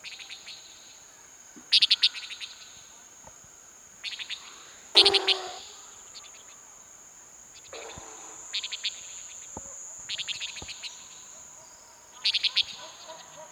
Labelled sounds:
Antillean Nighthawk (Chordeiles gundlachii)